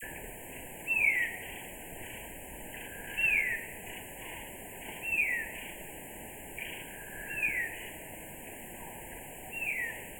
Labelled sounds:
White-chested Alethe (Chamaetylas fuelleborni)
- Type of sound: call
- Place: Dibililo camp, Mafwemiro forest, Mpwapwa, Dodoma Region, Tanzania
- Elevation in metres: 1972
- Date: 2019-06-06 18:03
- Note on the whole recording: Applied a Stop band filter usiing Audacity